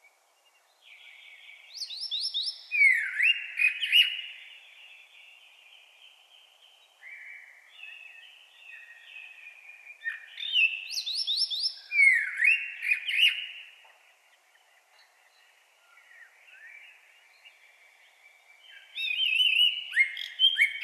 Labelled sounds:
Chinese Blackbird (Turdus mandarinus)